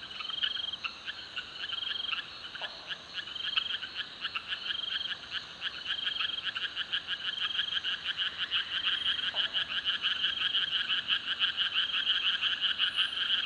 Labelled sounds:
Broad-palmed Frog (Litoria latopalmata)
- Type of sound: advertisement call